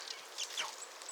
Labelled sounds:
Scottish Crossbill (Loxia scotica)
- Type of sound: call
- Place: Saint-Léger-en-Yvelines, Yvelines, Île-de-France, France
- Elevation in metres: 130
- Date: 2021-02-14 08:00
- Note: Type N20 according to the article from Martin & Rochefort "Scottish (Parrot?) Crossbill" Bill measurements fine for Scottish Crossbill and the bird arrived in an influx of Scottish Red Crossbills